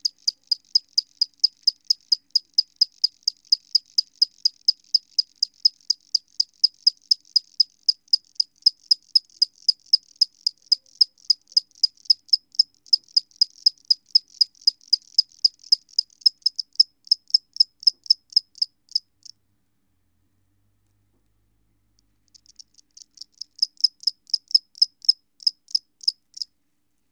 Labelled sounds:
Two-spotted Cricket (Gryllus bimaculatus)
- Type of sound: courtship song